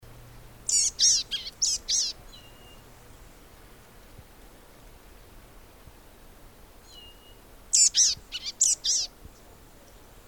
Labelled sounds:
Blue-grey Gnatcatcher (Polioptila caerulea)
- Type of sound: call
- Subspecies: amoenissima
- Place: Meling Ranch, Sierra San Pedro Martir, Baja California, Mexico
- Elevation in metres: 600
- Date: 2006-05-08
- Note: individual No 3